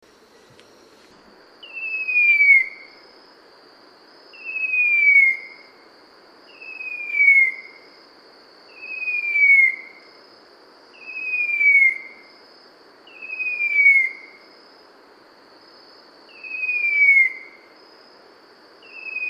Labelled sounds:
Southern Shrikebill (Clytorhynchus pachycephaloides)
- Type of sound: song
- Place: Parc Provincial de La Riviere bleue, New Caledonia, France
- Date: 2009-07-01